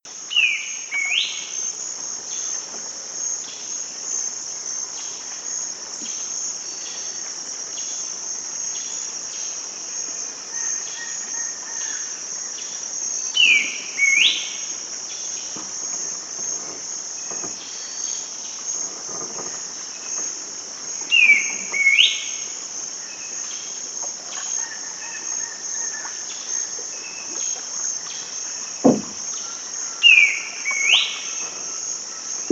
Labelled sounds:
Varzea Schiffornis (Schiffornis major)
- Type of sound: call
- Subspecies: major
- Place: Cuyabeno National Park, Scumbios, Ecuador
- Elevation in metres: 220
- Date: 2013-05-03 07:15
- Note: In varzea forest along rio Cuyabeno. Responded to playback but stayed mostly inside dense bushes. Two birds present, presumably a pair